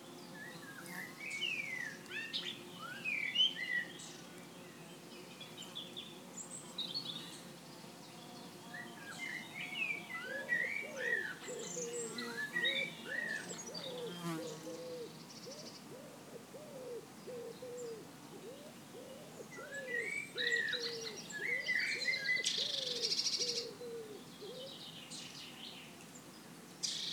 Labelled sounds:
Common Blackbird (Turdus merula)
- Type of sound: song